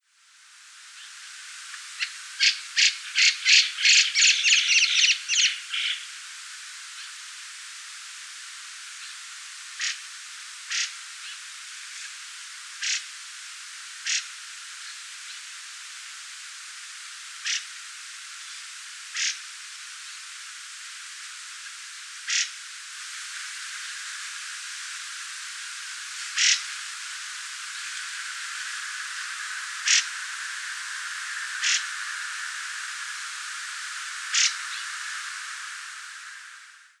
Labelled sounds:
Austral Thrush (Turdus falcklandii)
- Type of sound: alarm call, call
- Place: Av. Los Condores, Farrellones, Chile
- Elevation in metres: 2600
- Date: 2019-08-25 18:30
- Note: Un par de tucúqeres estuvieron perchados todo el día en un álamo. Luego, al esconder el sol comenzó su actividad comenzando a vocalizar. Los zorzales se mostraron alertados por la actividad de estos buhos. A pair of Magellanic Horned Owl rest during the all day. When the sunset finished and the sun hid, they started to flex they wings and the austral thrushes started to sang alarm calls. These are the calls